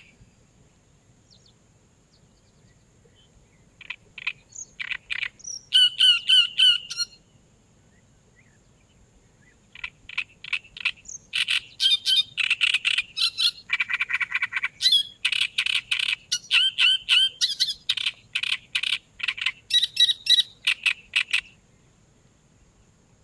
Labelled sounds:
Great Reed Warbler (Acrocephalus arundinaceus)
- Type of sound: song